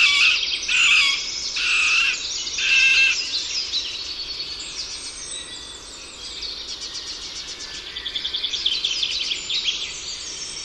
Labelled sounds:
Middle Spotted Woodpecker (Dendrocoptes medius)